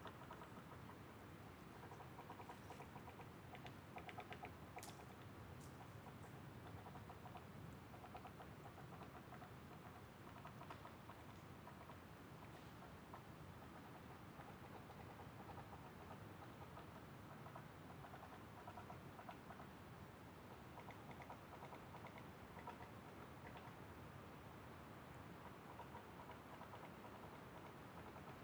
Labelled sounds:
Lesser Spotted Woodpecker (Dryobates minor)
- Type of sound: foraging sound